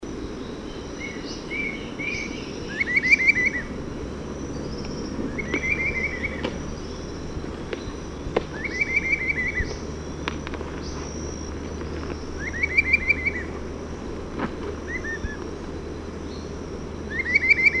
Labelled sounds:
Bright-rumped Attila (Attila spadiceus)
- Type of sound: call
- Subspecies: spadiceus
- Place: Napo: Estero Ayapata 3.5.km WSW Archidona, Ecuador
- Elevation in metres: 600
- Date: 1991-09-29 06:35